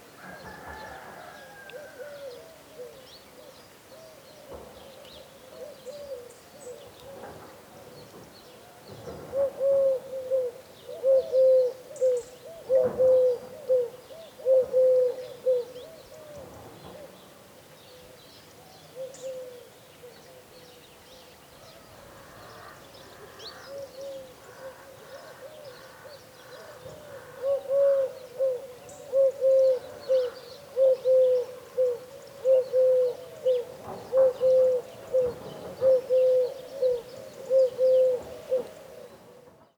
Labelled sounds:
Eurasian Collared Dove (Streptopelia decaocto)
- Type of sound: song